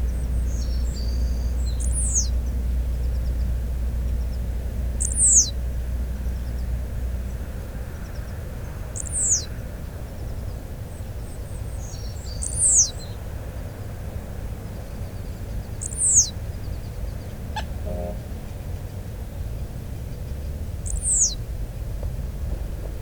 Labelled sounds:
Blue-black Grassquit (Volatinia jacarina)
- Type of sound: song